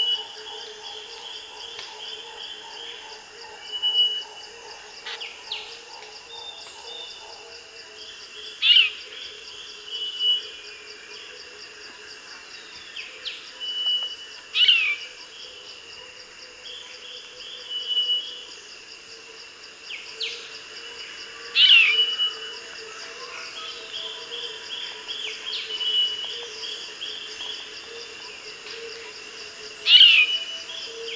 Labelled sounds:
Copper-tailed Starling (Hylopsar cupreocauda)
- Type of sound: call